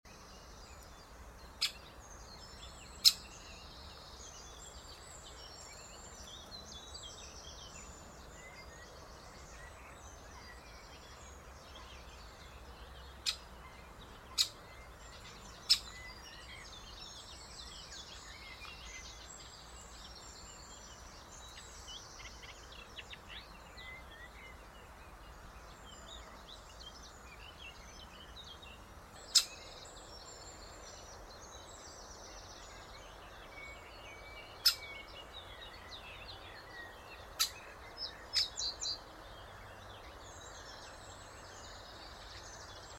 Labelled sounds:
Great Spotted Woodpecker (Dendrocopos major)
- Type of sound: call
- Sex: female
- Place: Genneper Parken, Eindhoven, Noord-Brabant, Netherlands
- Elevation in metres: 20
- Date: 0220-06-16 07:45